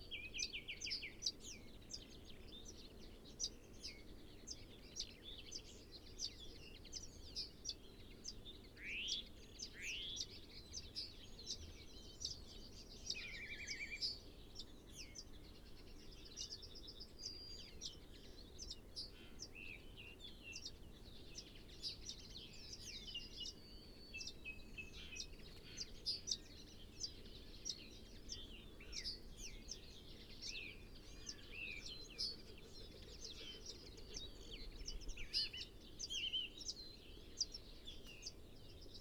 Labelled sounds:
Common Linnet (Linaria cannabina)
- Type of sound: call